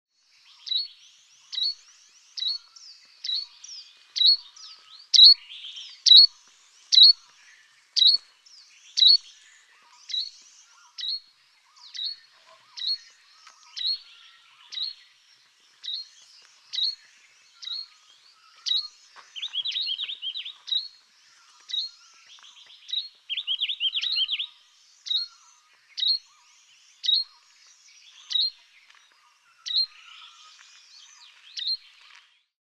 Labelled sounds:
Black-throated Prinia (Prinia atrogularis)